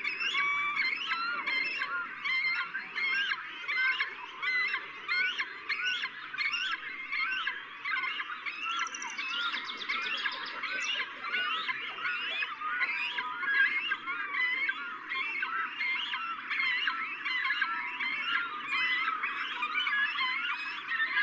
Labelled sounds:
Great Cormorant (Phalacrocorax carbo)